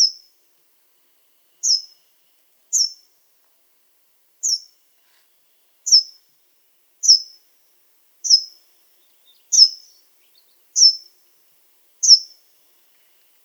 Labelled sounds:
Brambling (Fringilla montifringilla)
- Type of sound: call